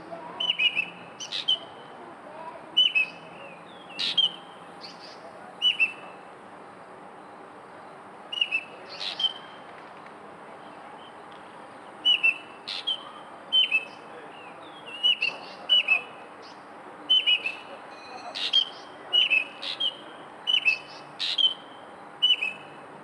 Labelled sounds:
Fork-tailed Drongo (Dicrurus adsimilis)
- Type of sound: song
- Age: adult
- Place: Masvingo, Masvingo Province, Zimbabwe
- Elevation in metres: 1100
- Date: 2019-12-08 05:30
- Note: Bird heard calling in the dawn chorus from a wooded country garden in mid summer